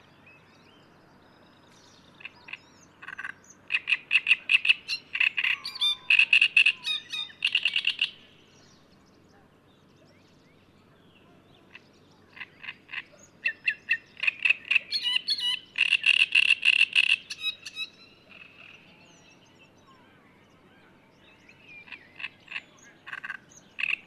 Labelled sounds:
Great Reed Warbler (Acrocephalus arundinaceus)
- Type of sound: song